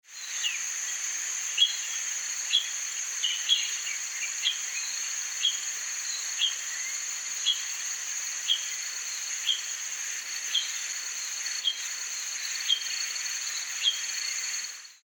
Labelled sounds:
Lesser Honeyguide (Indicator minor)
- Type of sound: song
- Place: Buhoma, Bwindi Impenetrable Forest, Uganda
- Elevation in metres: 1500
- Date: 2015-03-02 08:32